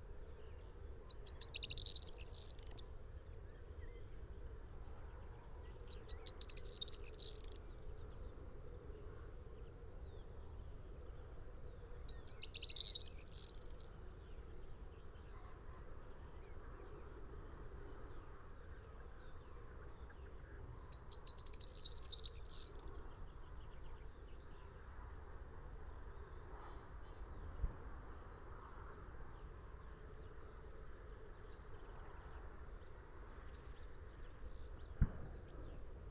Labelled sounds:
Corn Bunting (Emberiza calandra)
- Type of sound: song